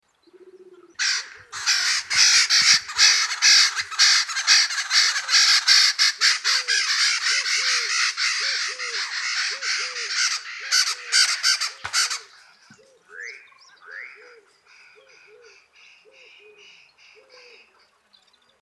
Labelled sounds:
White-rumped Babbler (Turdoides leucopygia)
- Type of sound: call
- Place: Simbo Beach Resort, Lake Langano, Oromia, Ethiopia
- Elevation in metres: 1600
- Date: 2015-12-25